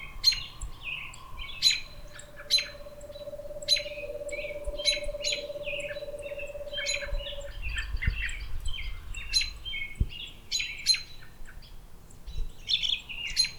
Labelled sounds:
Eastern Screech Owl (Megascops asio)
- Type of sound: song
- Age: adult
- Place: mount orab, ohio, United States
- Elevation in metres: 300
- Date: 2020-04-11 00:00
- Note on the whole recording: Recording of a red-morph eastern screech owl calling from a mature sycamore tree right around sunset. Only minor adjustments were made to the recording, including noise reduction and minor amplification; no splits or cuts were made. Calls continued in roughly one-minute intervals for more than 30 minutes. A running creek surrounds vast quantities of open fields/ farmland. Mature trees flank the creek on both sides. This owl emerged from a mature sycamore tree alongside the creek just after sunset, entertained by our calls and flew in to investigate